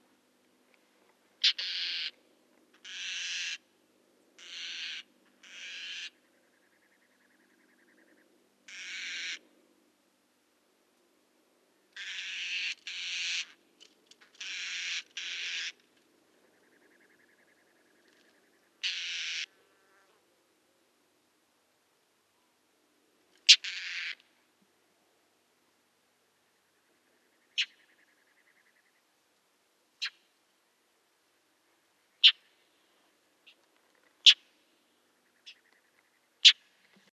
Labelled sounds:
Northern Mockingbird (Mimus polyglottos)